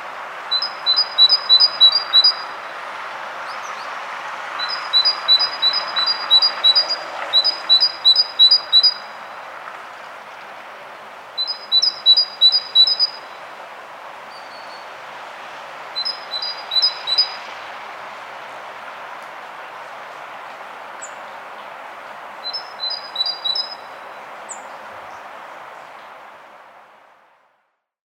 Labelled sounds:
Great Tit (Parus major)
- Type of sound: song